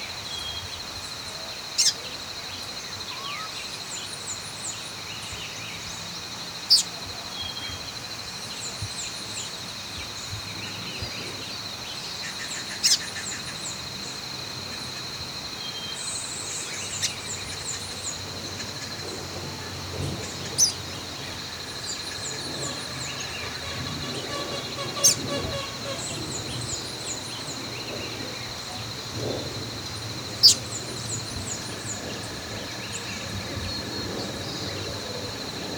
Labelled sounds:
Yellow-bellied Seedeater (Sporophila nigricollis)